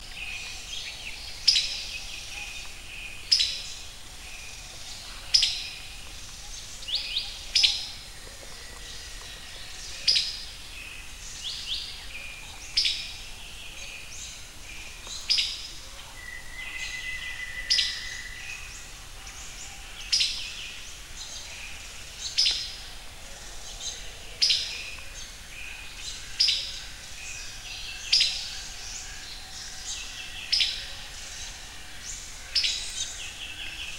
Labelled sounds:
Summer Tanager (Piranga rubra)
- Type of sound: call
- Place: Bonampak, Chiapas, Mexico
- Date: 2003-04-11 09:00
- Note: ID certainty 100%. (Archiv. tape 164 side A track 12 seq. B)